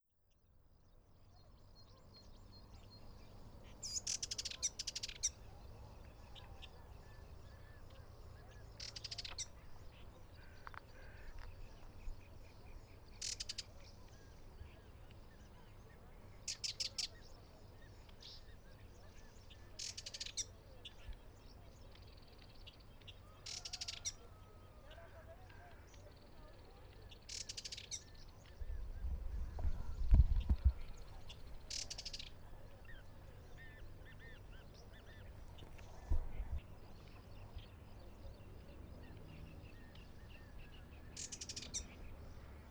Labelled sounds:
Sardinian Warbler (Curruca melanocephala)
- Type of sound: song
- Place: Emek HaMayanot (near Kfar Ruppin), Yizrael, North District, Israel
- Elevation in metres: -290
- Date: 2023-01-20 08:00